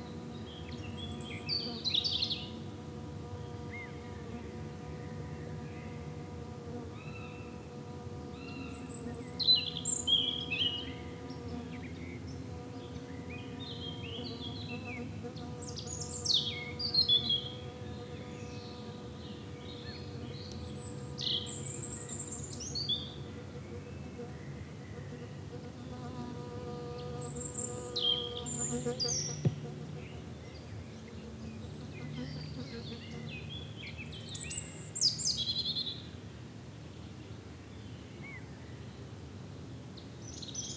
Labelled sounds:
European Robin (Erithacus rubecula)
- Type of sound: song